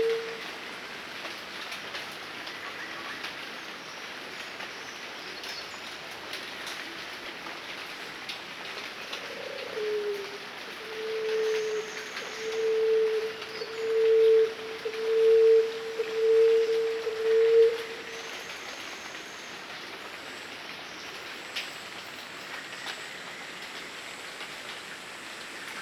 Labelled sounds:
Pacific Emerald Dove (Chalcophaps longirostris)
- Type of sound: song